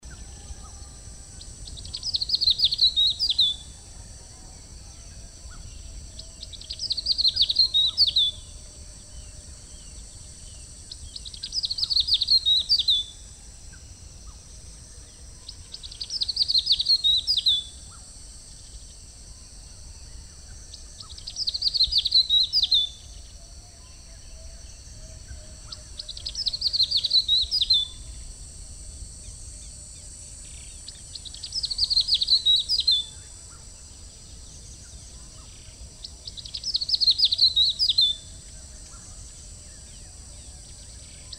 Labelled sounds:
Green Crombec (Sylvietta virens)
- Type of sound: song
- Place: Santa Ambuleia, Angola
- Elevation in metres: 130
- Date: 2019-10-27 07:30